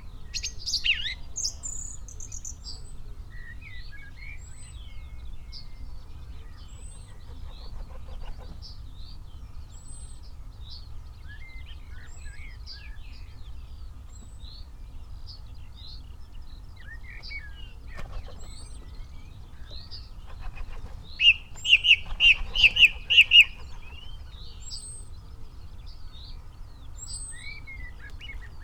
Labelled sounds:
Song Thrush (Turdus philomelos)
- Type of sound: song